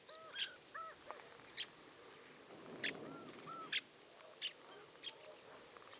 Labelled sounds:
Eurasian Tree Sparrow (Passer montanus)
- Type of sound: flight call
- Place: Ögiy, Ulziit, Arkhangai, Mongolia
- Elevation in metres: 1300
- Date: 2022-09-09 08:00